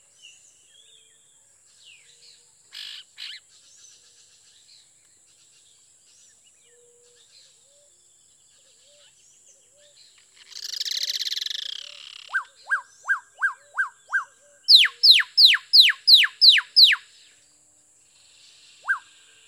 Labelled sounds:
Black-capped Donacobius (Donacobius atricapilla)